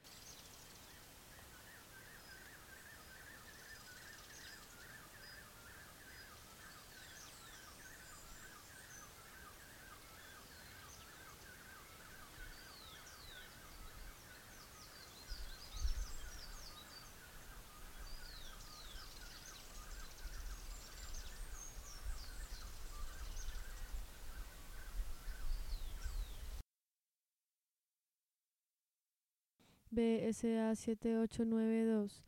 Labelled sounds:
Chestnut Wood Quail (Odontophorus hyperythrus)
- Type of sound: song
- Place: Finca La Estrella, Neira, Caldas, Colombia
- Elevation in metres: 3180
- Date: 2002-02-22